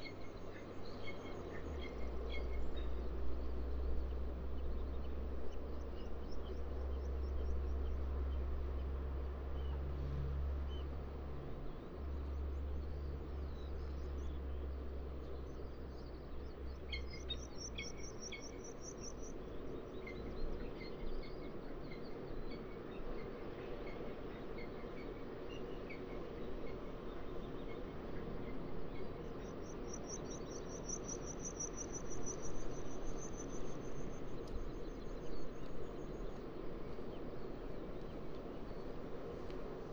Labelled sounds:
Peregrine Falcon (Falco peregrinus)
- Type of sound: call